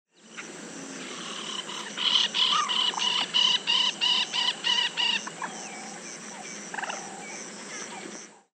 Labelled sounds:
African Jacana (Actophilornis africanus)
- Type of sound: call
- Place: Nylsvley Nature Reserve, Limpopo, South Africa
- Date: 2013-02-02 18:00
- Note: Calls at dusk